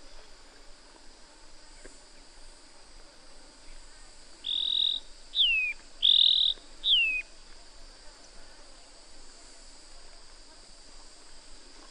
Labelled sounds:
Rufous-rumped Lark (Pinarocorys erythropygia)
- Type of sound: song